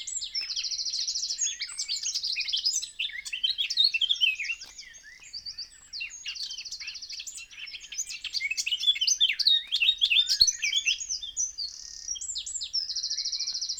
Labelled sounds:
Eurasian Blackcap (Sylvia atricapilla)
- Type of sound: song